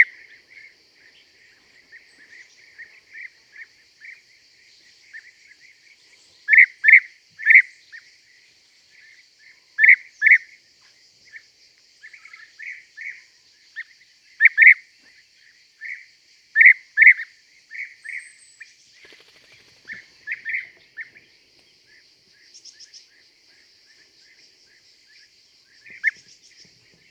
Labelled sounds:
European Bee-eater (Merops apiaster)